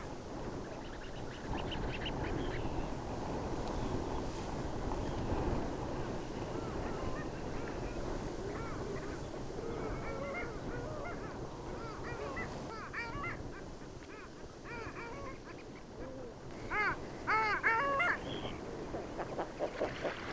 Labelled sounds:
King Eider (Somateria spectabilis)
- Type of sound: call